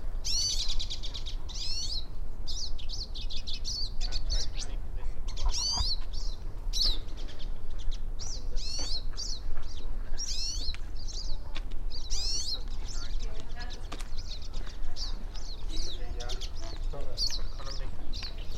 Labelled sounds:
Pine Siskin (Spinus pinus)